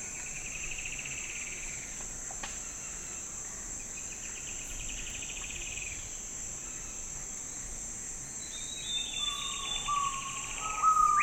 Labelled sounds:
Screaming Piha (Lipaugus vociferans)
- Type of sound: song